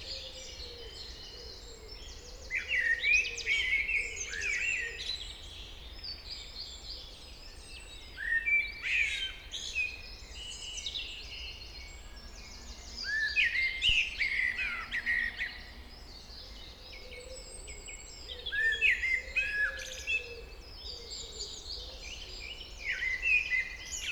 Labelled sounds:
Common Blackbird (Turdus merula)
- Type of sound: song